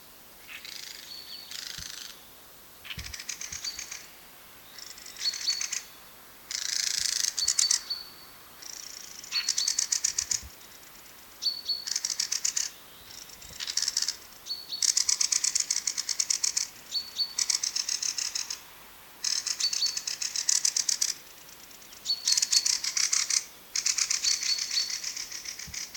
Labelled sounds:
Mistle Thrush (Turdus viscivorus)
- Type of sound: alarm call
- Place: Rönnbäck, Hissjön, Västerbotten, Sweden
- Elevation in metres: 80
- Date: 2019-06-25 08:00
- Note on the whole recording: Pine forest. Bird upset